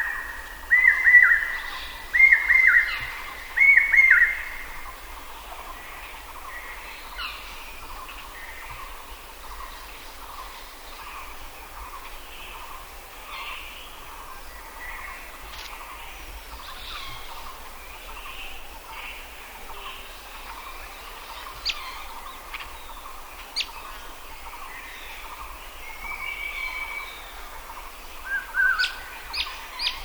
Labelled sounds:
Large Hawk-Cuckoo (Hierococcyx sparverioides)
- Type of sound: song